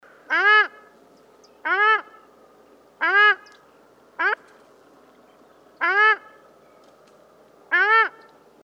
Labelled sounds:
Ruddy Shelduck (Tadorna ferruginea)
- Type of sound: call
- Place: puddle near Semey, Kazakhstan
- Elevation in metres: 240
- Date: 2011-05-14 14:03